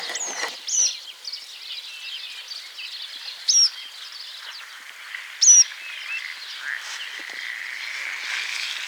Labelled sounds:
Red-throated Pipit (Anthus cervinus)
- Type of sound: flight call
- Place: Ersa, Haute-Corse, Corsica, France
- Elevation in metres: 0
- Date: 2019-04-15 07:00